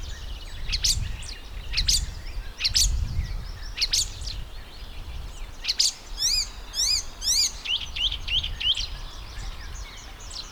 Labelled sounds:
Icterine Warbler (Hippolais icterina)
- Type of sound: song
- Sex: male
- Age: adult
- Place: Gmina Jabłonka (near Chyżne), Powiat nowotarski, Małopolskie, Poland
- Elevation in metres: 600
- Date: 2020-06-04 06:00